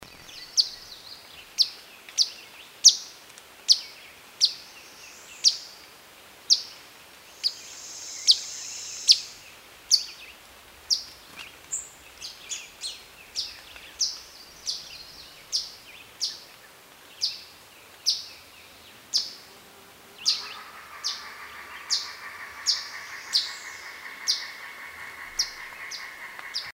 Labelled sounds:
Swainson's Warbler (Limnothlypis swainsonii)
- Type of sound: call
- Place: Schoolhouse Gap Trail, Great Smoky Mountains National Park, Tennessee, United States
- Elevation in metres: 500
- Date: 2012-05-23
- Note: Third male on territory about 500 meters from the trail head in a deep ravine with thick Rhododendron cover. I'd not found a bird on this territory in previous years, after playback of song came in very skulking and low unlike the previous birds that come straigh in and start singing, seemed very cautious, possibly a young bird on a new territory. A funny rising three not call given at the 12 second mark